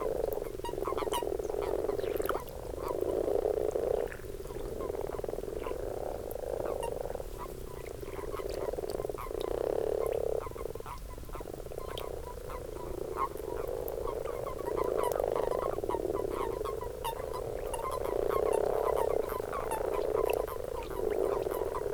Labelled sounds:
Common Frog (Rana temporaria)
- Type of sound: advertisement call